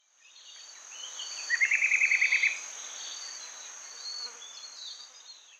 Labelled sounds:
Large Woodshrike (Tephrodornis virgatus)
- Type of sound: song
- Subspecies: hainanus
- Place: Phahom slope forest, Vientiane Province, Laos
- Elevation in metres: 900
- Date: 2022-05-02 10:00
- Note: Single song phrase before the bird flew off